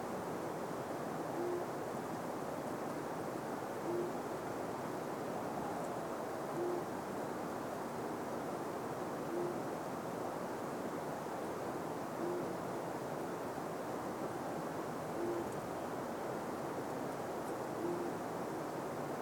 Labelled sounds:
Long-eared Owl (Asio otus)
- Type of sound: song